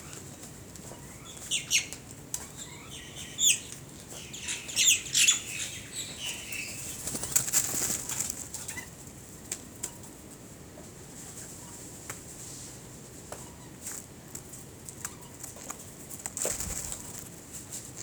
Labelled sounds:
Australian White Ibis (Threskiornis molucca)
- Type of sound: call